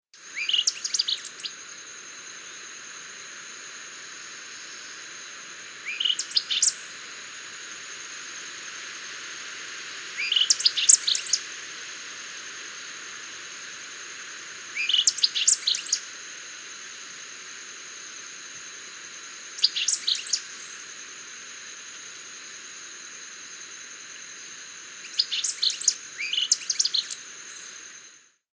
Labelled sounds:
Olive-backed Euphonia (Euphonia gouldi)
- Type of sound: song
- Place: Las Heliconias Lodge, Alajuela, Costa Rica
- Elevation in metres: 800
- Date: 2010-03-24 16:20